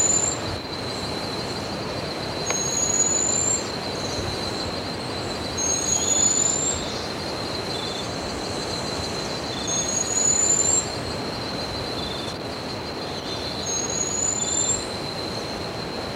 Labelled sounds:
Black-streaked Puffbird (Malacoptila fulvogularis)
- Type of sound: song